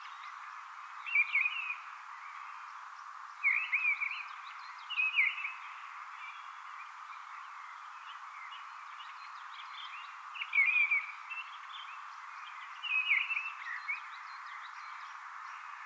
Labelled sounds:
Mistle Thrush (Turdus viscivorus)